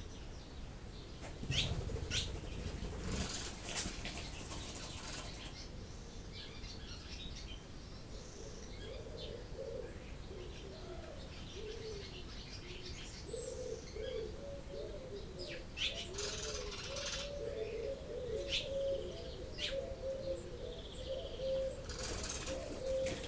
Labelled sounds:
Barn Swallow (Hirundo rustica)
- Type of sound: call